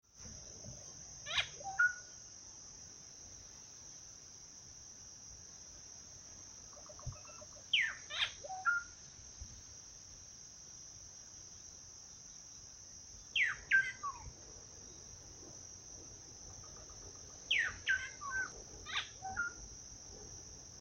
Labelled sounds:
Solitary Cacique (Cacicus solitarius)
- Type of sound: song
- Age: adult
- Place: San Martín, Corrientes, Argentina
- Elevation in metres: 70
- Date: 2019-05-14 10:00